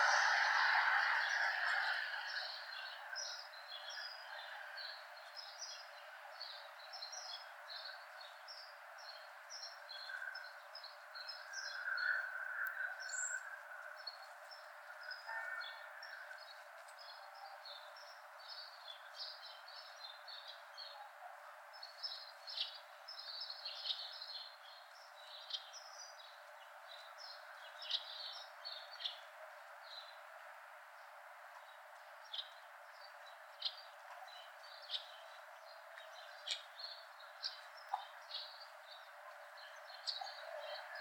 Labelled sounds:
Eurasian Tree Sparrow (Passer montanus)
- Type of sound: song